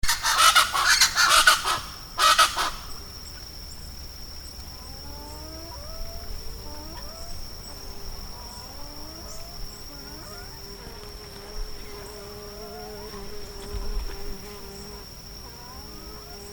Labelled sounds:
Speckled Chachalaca (Ortalis guttata)
- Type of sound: call, song
- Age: adult
- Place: Sinop, Mato Grosso, Rio azul, Brazil
- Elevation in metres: 320
- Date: 2023-02-17 7:09
- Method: in the hand